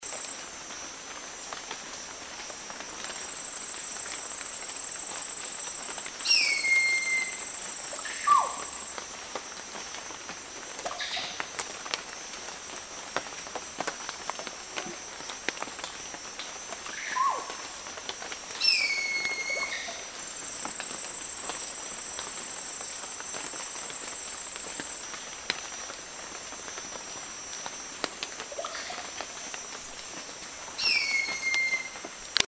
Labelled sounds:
Slate-colored Hawk (Buteogallus schistaceus)
- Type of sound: call
- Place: Piamonte, Cauca, Colombia
- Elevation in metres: 260
- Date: 2021-07-24 09:00